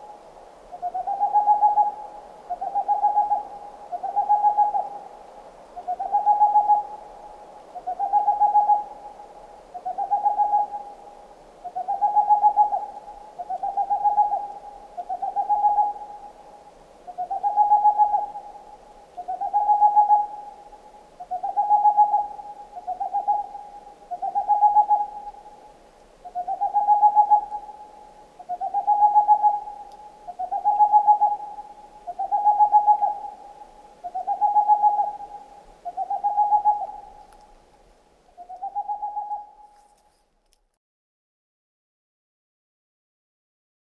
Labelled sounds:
Boreal Owl (Aegolius funereus)